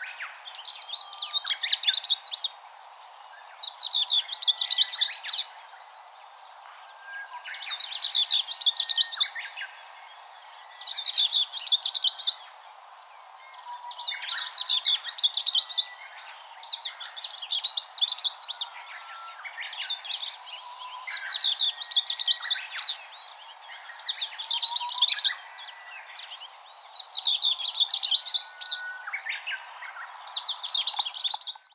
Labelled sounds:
Long-tailed Rosefinch (Carpodacus sibiricus)